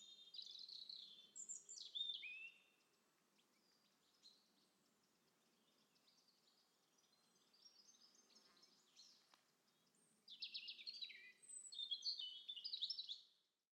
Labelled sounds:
European Robin (Erithacus rubecula)
- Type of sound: song